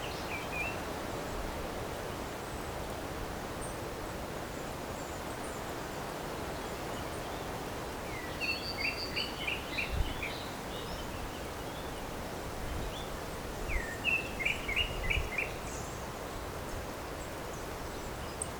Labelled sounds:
Grey-backed Thrush (Turdus hortulorum)
- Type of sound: song